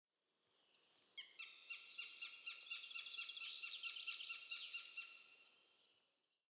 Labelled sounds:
Northern Goshawk (Accipiter gentilis)
- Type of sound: call
- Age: adult
- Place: Arrondissement de Sarrebourg-Château-Salins (near Guermange), Moselle, Grand Est, France
- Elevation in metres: 240
- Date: 2023-04-09 08:00